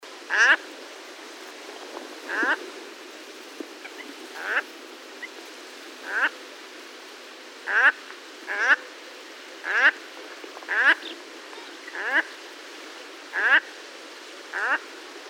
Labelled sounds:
Common Shelduck (Tadorna tadorna)
- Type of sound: alarm call
- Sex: female, male
- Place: Llacunes de Montral, Spain
- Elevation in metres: 240
- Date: 2014-06-07 18:12
- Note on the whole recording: Two adults followed by 8 fledglings